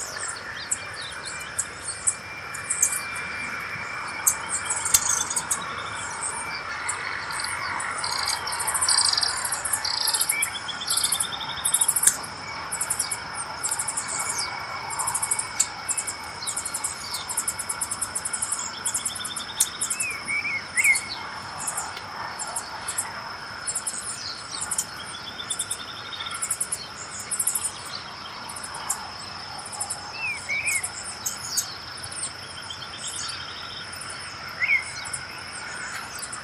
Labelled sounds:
Hooded Tanager (Nemosia pileata)
- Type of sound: song